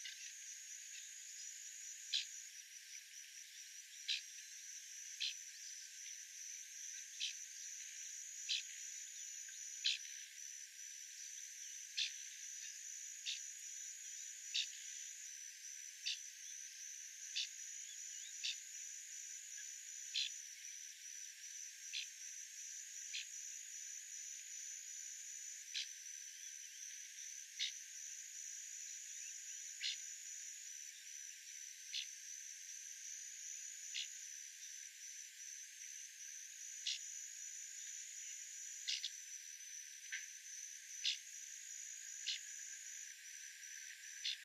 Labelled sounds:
African Reed Warbler (Acrocephalus baeticatus)
- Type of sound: call